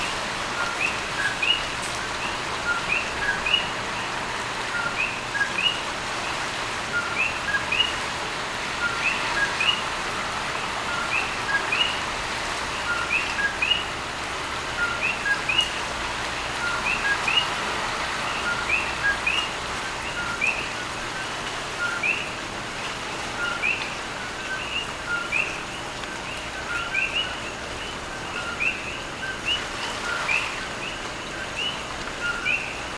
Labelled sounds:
Puerto Rican Coqui (Eleutherodactylus coqui)
- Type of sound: advertisement call